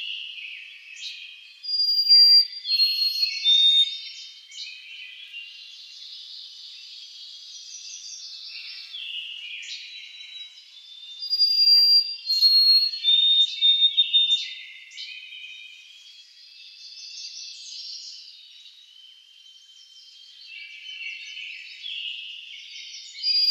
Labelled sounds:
White-throated Sparrow (Zonotrichia albicollis)
- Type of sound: song